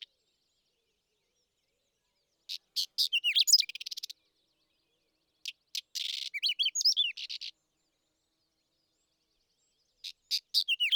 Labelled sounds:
Whinchat (Saxicola rubetra)